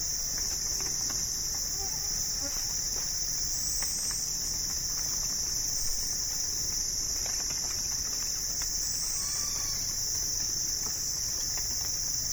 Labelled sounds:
Red-and-black Thrush (Geokichla mendeni)